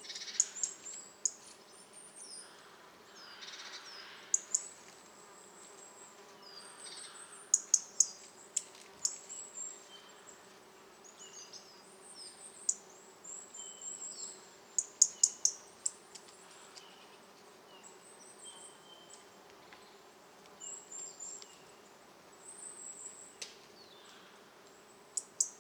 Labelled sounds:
European Robin (Erithacus rubecula)
- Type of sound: call